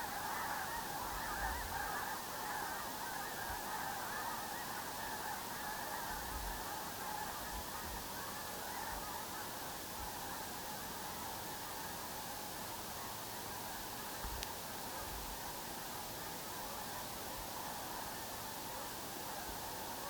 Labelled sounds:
Snow Goose (Anser caerulescens)
- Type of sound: call